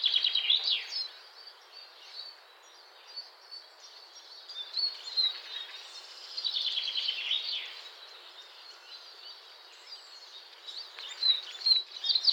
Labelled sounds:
Eurasian Siskin (Spinus spinus)